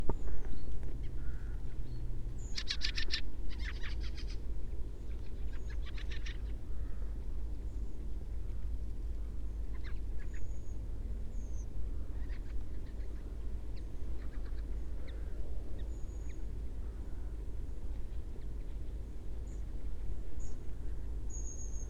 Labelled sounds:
Fieldfare (Turdus pilaris)
- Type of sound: flight call
- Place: Ryedale District (near West Heslerton), North Yorkshire, England, United Kingdom
- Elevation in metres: 170
- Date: 2016-10-26 08:50